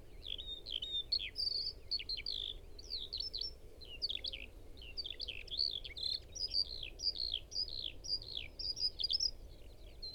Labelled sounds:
Eurasian Skylark (Alauda arvensis)